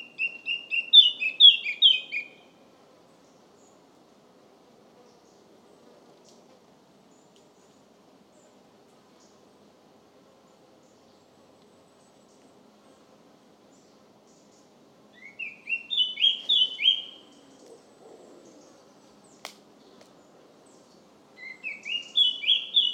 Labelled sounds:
Eurasian Blackcap (Sylvia atricapilla)
- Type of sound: song